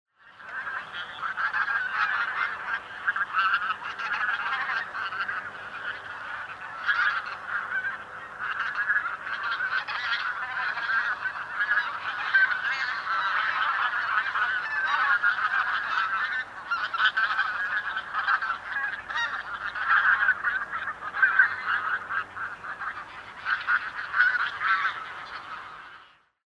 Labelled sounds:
Tundra Bean Goose (Anser serrirostris)
- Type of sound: call
- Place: Ossenisse, Hulst, Zeeland, Netherlands
- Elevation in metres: 0
- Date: 2020-11-28 10:00
- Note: A large group in a field, with also a few Greater White-fronted and Greylag Geese